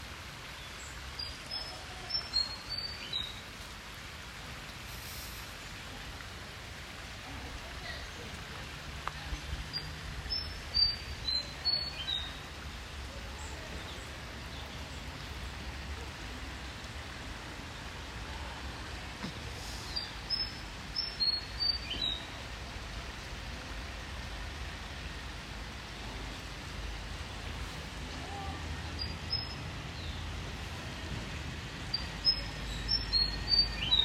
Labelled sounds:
White-throated Fantail (Rhipidura albicollis)
- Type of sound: song
- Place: Nanmenxincun, Dali, Yunnan, China
- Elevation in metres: 2100
- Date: 2021-11-02 9:16